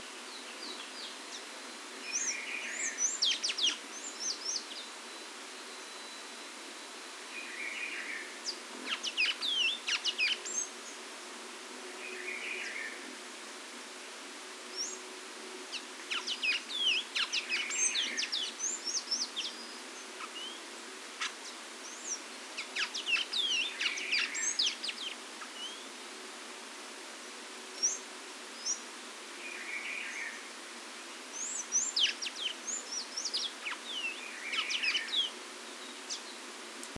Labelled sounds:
Sayaca Tanager (Thraupis sayaca)
- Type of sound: song
- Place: ribeirão chiqueirão, Rosário Oeste, Mato Grosso, Brazil
- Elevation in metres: 220
- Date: 2013-07-01 07:30